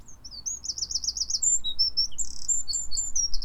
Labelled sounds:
Eurasian Wren (Troglodytes troglodytes)
- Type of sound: song
- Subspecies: troglodytes
- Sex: male
- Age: adult
- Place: Sully, Vale of Glamorgan, Wales, United Kingdom
- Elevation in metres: 0
- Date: 2017-06-29 12:30